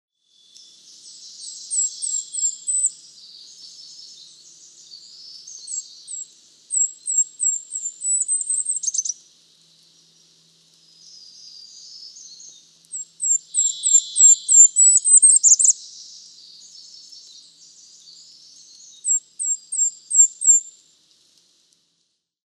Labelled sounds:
Golden-crowned Kinglet (Regulus satrapa)
- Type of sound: song
- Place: Seward, Kenai Peninsula Borough, Alaska, United States
- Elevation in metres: 20
- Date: 2016-06-05 05:30